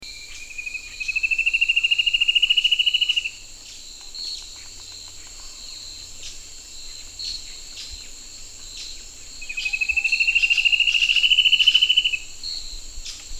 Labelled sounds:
Humaita Antbird (Myrmelastes humaythae)
- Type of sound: song
- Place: Porto Velho, Rondônia, Brazil
- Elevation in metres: 120
- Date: 2015-08-19 07:00